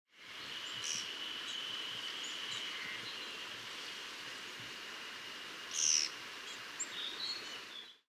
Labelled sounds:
Japanese Pygmy Woodpecker (Yungipicus kizuki)
- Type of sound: call
- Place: Karuizawa forest, Nagano Prefecture, Japan
- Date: 2015-05-17 15:00